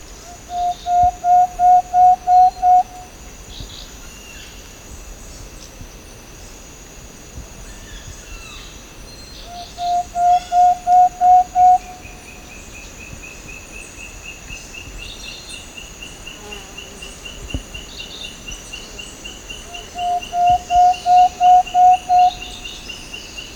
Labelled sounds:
Thrush-like Antpitta (Myrmothera campanisona)
- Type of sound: song
- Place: Brownsberg Natuurpark, Brokopondo, Suriname
- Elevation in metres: 480
- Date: 2017-03-13 10:47